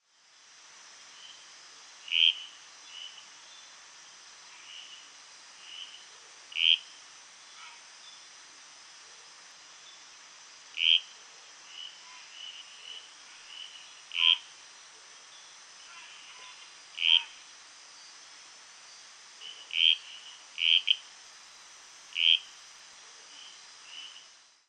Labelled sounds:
Hourglass Treefrog (Dendropsophus ebraccatus)
- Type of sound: advertisement call
- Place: Golfito (near Gamba), Golfito, Provincia de Puntarenas, Costa Rica
- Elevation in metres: 90
- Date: 2023-01-06 19:38